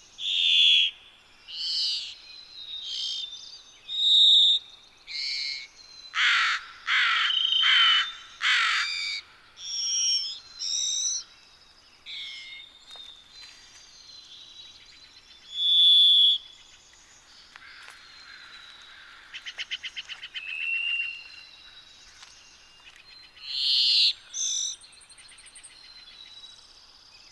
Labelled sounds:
Varied Thrush (Ixoreus naevius)
- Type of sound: song